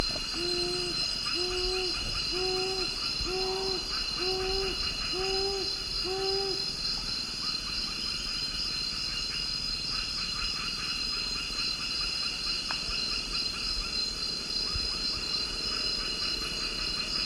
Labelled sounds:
Papuan Frogmouth (Podargus papuensis)
- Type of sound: song
- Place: Biak Island, Papua, Indonesia
- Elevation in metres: 120
- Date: 2019-08-19 18:30